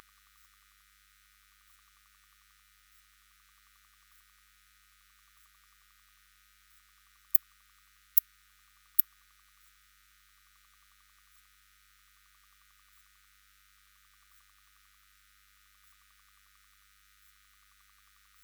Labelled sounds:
Lily Bush-cricket (Tylopsis lilifolia)